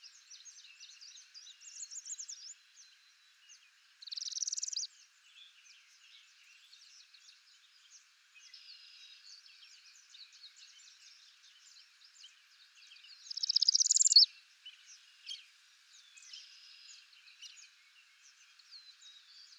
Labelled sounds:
Northern Parula (Setophaga americana)